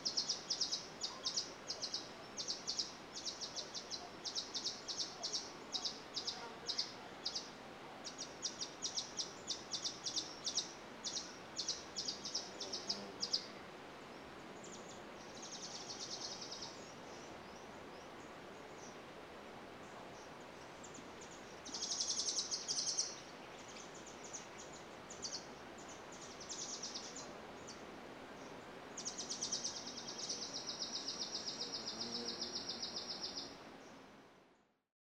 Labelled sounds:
Beautiful Nuthatch (Sitta formosa)
- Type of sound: call